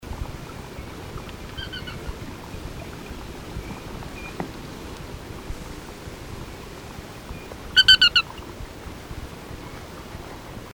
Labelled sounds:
Paramo Tapaculo (Scytalopus opacus)
- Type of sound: call
- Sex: female
- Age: juvenile
- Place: Carchi: Cerro Mongus, Ecuador
- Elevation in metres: 3600
- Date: 1992-03-16
- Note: Collected (ZMUC 80138). Tape ref. XLVIIB 520-522